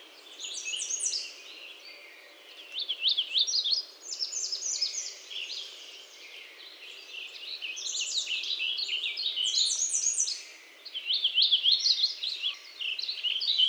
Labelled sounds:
Warbling Vireo (Vireo gilvus)
- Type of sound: song